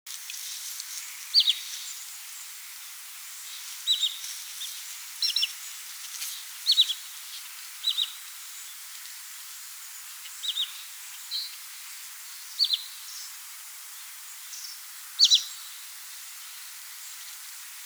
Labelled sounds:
Wood Sandpiper (Tringa glareola)
- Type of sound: flight call
- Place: Ammersee S, Binnensee, Landsberg (near Pähl), Oberbayern, Bayern, Germany
- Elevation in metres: 550
- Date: 2015-08-03 08:10
- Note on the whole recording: On a sandbank, mostly out of sight. HPF